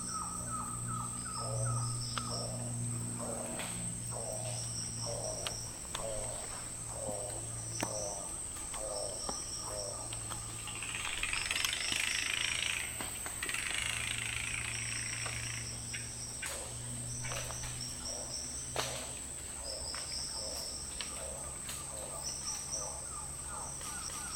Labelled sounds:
Black-girdled Barbet (Capito dayi)
- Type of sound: call